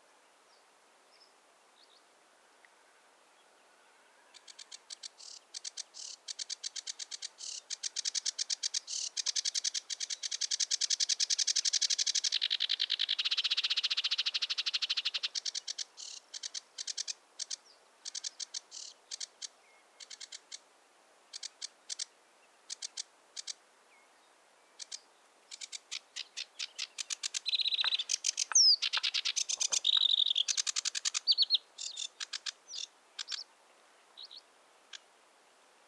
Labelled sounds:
Sedge Warbler (Acrocephalus schoenobaenus)
- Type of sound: song